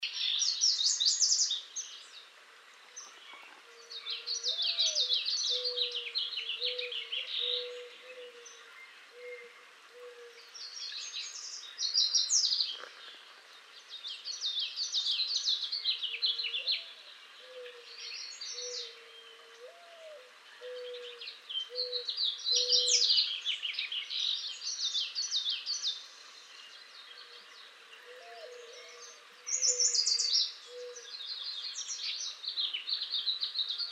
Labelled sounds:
American Yellow Warbler (Setophaga aestiva)
- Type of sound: song
- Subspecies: sonorana
- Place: San Bernardino National Wildlife Refuge, Cochise County, Arizona, United States
- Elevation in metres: 1100
- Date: 2015-04-30 09:41